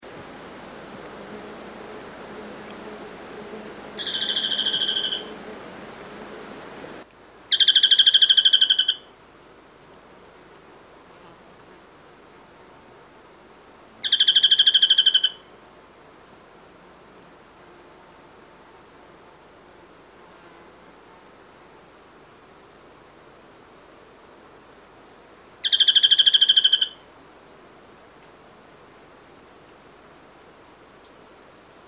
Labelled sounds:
Chusquea Tapaculo (Scytalopus parkeri)
- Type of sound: call, nv
- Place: Zamora-Chinchipe: Quebrada Christopher Parson, Tapichalaca, Ecuador
- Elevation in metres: 2500
- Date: 2004-11-13 09:00
- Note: Tape ref. A 452, 455-460